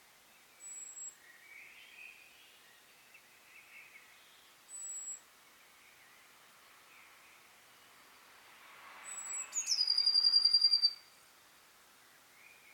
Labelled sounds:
Eurasian Blue Tit (Cyanistes caeruleus)
- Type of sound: song
- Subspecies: caeruleus
- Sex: male
- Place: Purmerend, Purmerend, Noord-Holland, Netherlands
- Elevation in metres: 0
- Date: 2021-04-10 05:30